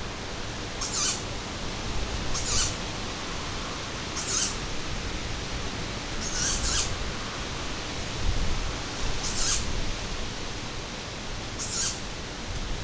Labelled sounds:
Tawny Owl (Strix aluco)
- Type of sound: begging call